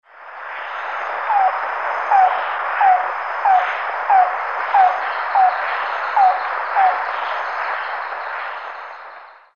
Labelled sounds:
Pearly-breasted Cuckoo (Coccyzus euleri)
- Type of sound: song
- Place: PN Iguazu-Macuco, Misiones, Argentina
- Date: 2000-10-24